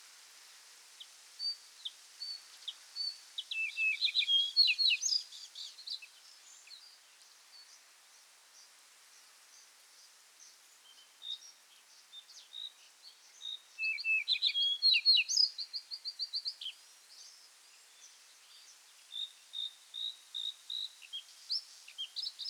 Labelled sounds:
Bluethroat (Luscinia svecica)
- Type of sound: song